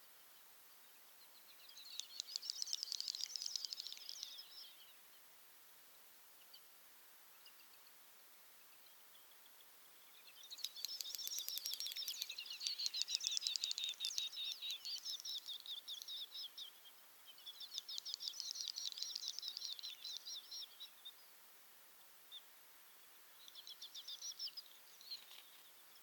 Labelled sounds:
Great Snipe (Gallinago media)
- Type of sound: song